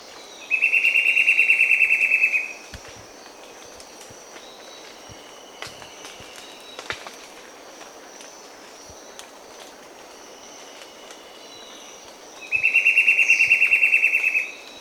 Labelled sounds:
Tapajos Fire-eye (Pyriglena similis)
- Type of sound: song
- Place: Cristalino Jungle Lodge, MT, Brazil
- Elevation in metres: 260
- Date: 2013-09-10 06:30
- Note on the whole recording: Calling 1 meter off the ground in Guadua Bamboo